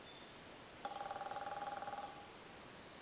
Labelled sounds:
Grey-headed Woodpecker (Picus canus)
- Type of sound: drumming
- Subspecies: canus
- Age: adult
- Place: Szögliget, Edelény District, Borsod-Abaúj-Zemplén, Hungary
- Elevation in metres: 300
- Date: 2012-01-29 07:00